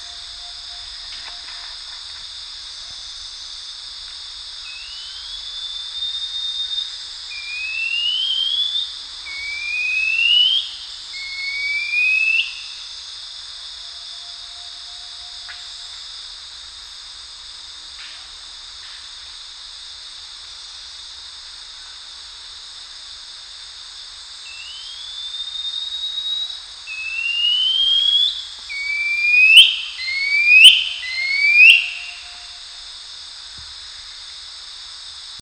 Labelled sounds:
Long-tailed Woodcreeper (Deconychura longicauda)
- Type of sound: song